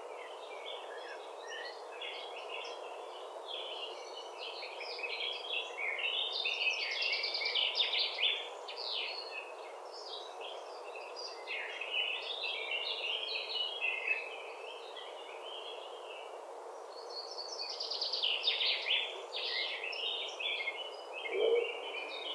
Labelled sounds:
Common Chaffinch (Fringilla coelebs)
- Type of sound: song